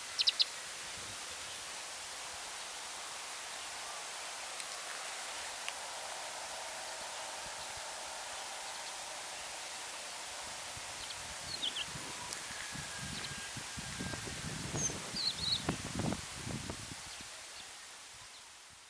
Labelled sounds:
Blanford's Lark (Calandrella blanfordi)